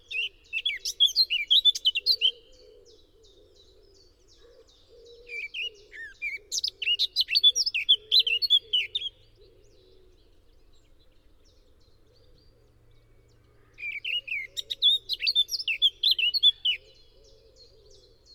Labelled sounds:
Eurasian Blackcap (Sylvia atricapilla)
- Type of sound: song